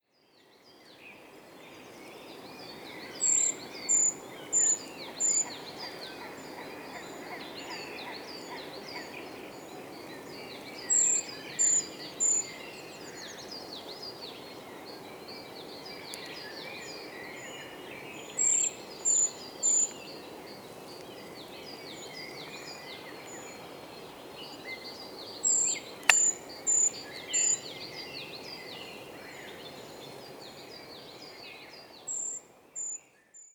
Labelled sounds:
Eurasian Treecreeper (Certhia familiaris)
- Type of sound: call
- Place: Östersundom, Helsinki, Uusimaa, Finland
- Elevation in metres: 0
- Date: 2020-04-13 05:30